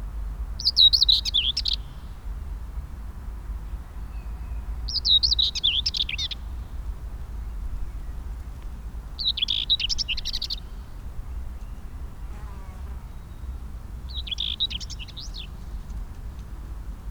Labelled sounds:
Common Whitethroat (Curruca communis)
- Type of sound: song